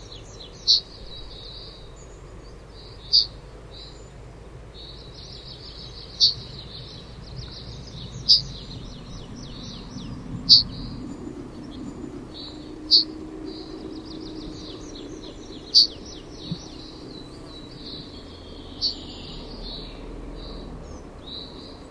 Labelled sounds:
Yellowhammer (Emberiza citrinella)
- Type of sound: call